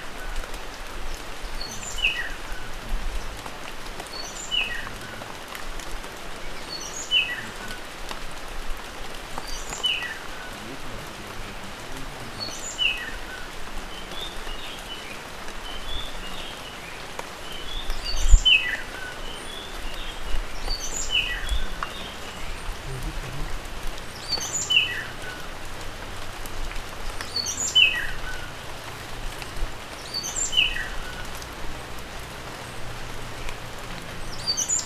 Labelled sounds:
Grey-breasted Wood Wren (Henicorhina leucophrys)
- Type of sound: song